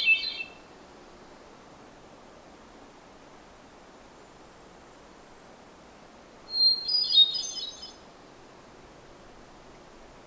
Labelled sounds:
Hermit Thrush (Catharus guttatus)
- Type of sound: song